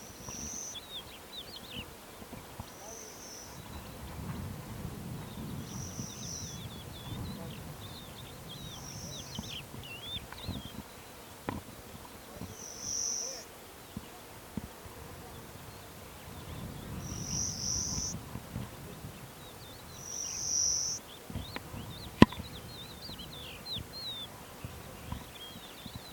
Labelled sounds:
Pale Rockfinch (Carpospiza brachydactyla)
- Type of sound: song
- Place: Nehrəm, Babək, Nakhchivan Autonomous Republic, Azerbaijan
- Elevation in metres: 850
- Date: 2017-06-08 09:30